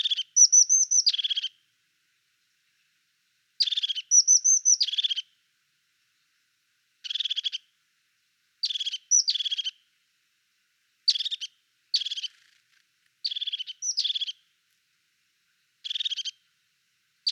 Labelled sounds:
European Crested Tit (Lophophanes cristatus)
- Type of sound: call and song